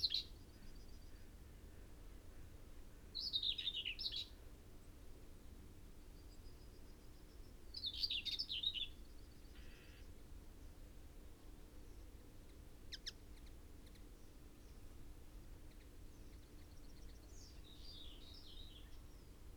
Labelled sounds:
Common Whitethroat (Curruca communis)
- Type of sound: song